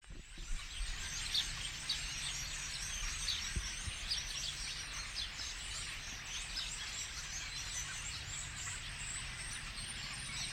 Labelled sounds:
Common Starling (Sturnus vulgaris)